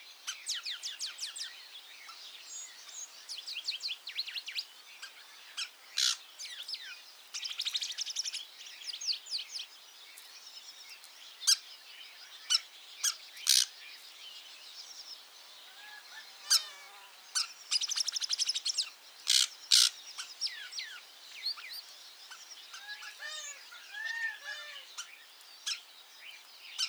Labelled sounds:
Canyon Towhee (Melozone fusca)